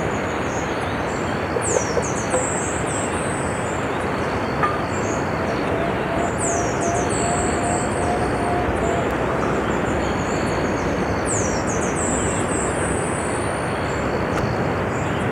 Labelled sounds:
Orange-billed Sparrow (Arremon aurantiirostris)
- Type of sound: song